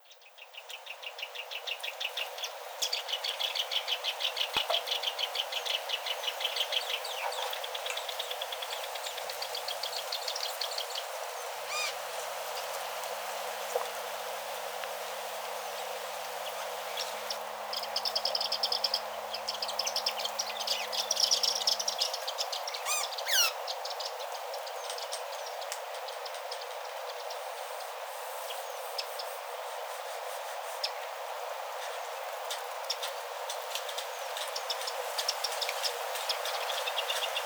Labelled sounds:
Brown-headed Honeyeater (Melithreptus brevirostris)
- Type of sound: song
- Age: adult
- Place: Gluepot, Pastoral Unincorporated Area, South Australia, Australia
- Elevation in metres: 70
- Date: 2023-02-18 11:07
- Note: Nine birds associating with yellow-plumed honeyeaters , foraging and singing in the sparse canopy of Mallee woodland. The tree canopy of this woodland has been decimated by a "mass emergence" of moths this spring due to the above average rainfall that has been responsible for creating ideal conditions for the moths breeding cycle. The tiny native Looper caterpillar has affected vast hectares of mallee woodland and destroyed lush green canopy hence, birds have little shade, and food resources . Post edits: High pass filter applied 250hrtz 12db. Normalization -3db